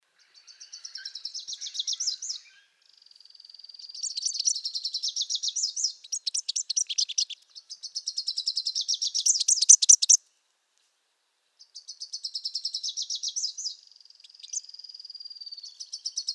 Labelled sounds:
Rufous-capped Warbler (Basileuterus rufifrons)
- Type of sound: call, song
- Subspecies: caudatus
- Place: Rancho Santa Barbara, Sonora, Mexico
- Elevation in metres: 1300
- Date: 2018-05-11 06:42
- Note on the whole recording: pair from top of 8m oak; I suppose I don't know if it was a pair in a duet or two males competing